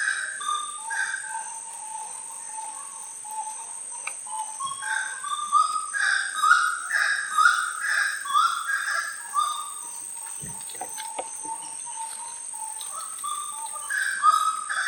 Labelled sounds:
Grey-cowled Wood Rail (Aramides cajaneus)